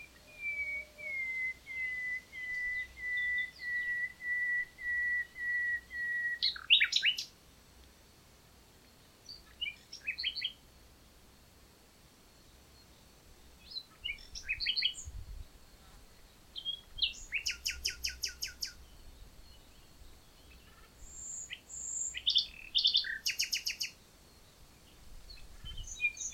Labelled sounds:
Common Nightingale (Luscinia megarhynchos)
- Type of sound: song
- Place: Roasio, Provincia di Vercelli, Piemonte, Italy
- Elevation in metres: 260
- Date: 2020-05-17 17:30